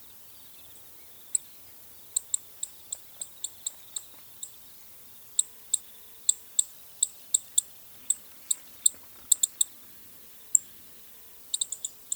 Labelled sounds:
Bell's Sparrow (Artemisiospiza belli)